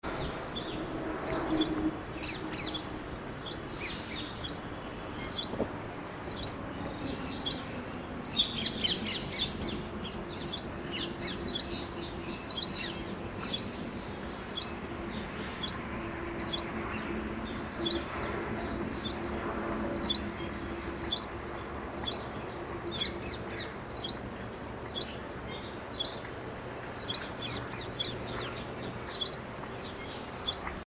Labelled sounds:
Hume's Leaf Warbler (Phylloscopus humei)
- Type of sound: call
- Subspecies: humei
- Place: Sultanpur Bird Sanctuary, India
- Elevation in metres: 220
- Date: 2012-11-02 14:30
- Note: Several of these seen here